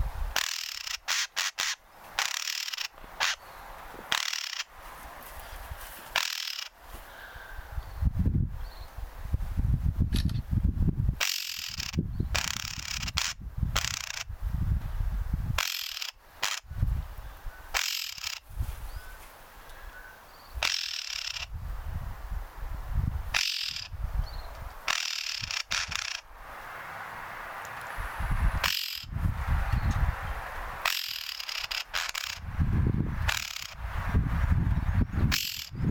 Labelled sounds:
Gurney's Sugarbird (Promerops gurneyi)
- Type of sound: alarm call